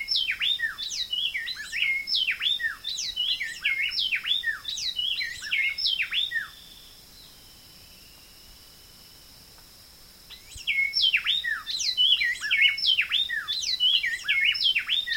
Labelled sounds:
Sooty-headed Wren (Pheugopedius spadix)
- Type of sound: song